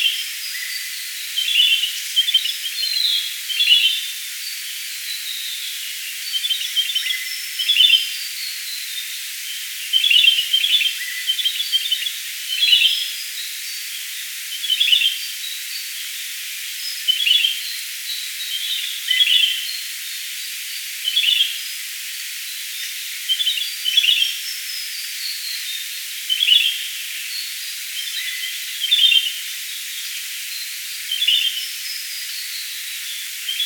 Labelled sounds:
Dapple-throat (Arcanator orostruthus)
- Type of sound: song